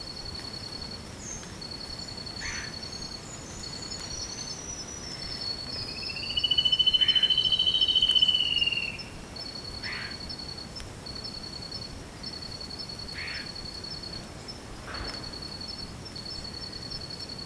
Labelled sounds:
Spot-backed Antshrike (Hypoedaleus guttatus)
- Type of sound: song
- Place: Parque Provincial Cruce Caballero, Misiones, Argentina
- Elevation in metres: 650
- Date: 2019-03-24 08:30